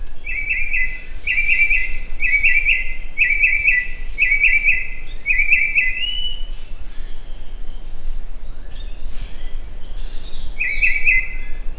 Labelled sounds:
White-breasted Wood Wren (Henicorhina leucosticta)
- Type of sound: song
- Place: Santa Fé, Provincia de Veraguas, Panama
- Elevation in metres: 600
- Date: 2019-02-22 08:04